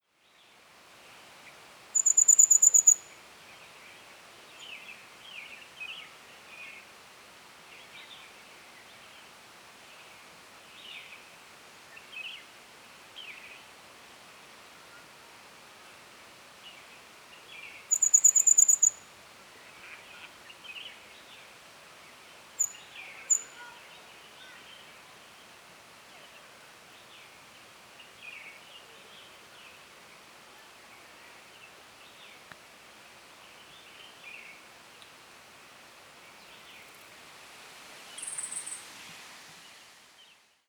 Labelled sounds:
Red Fody (Foudia madagascariensis)
- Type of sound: song
- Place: Black River Gorges National Park, Savanne, Mauritius
- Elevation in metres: 650
- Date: 2014-11-14 10:30
- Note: Zoom H2n (LoCut, 24/96). Audacity (Highpass filter set at 1000Hz/6dB ; amplification with peak at -6dB)